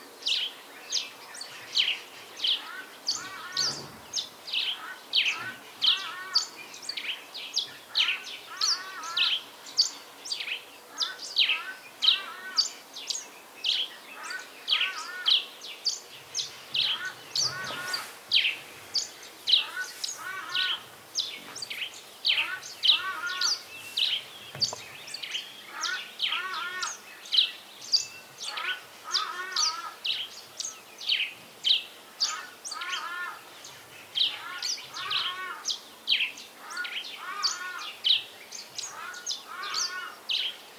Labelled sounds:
Kenya Sparrow (Passer rufocinctus)
- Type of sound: song
- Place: Lake Elementaita, Kenya
- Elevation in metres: 1800
- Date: 2011-11-23 07:00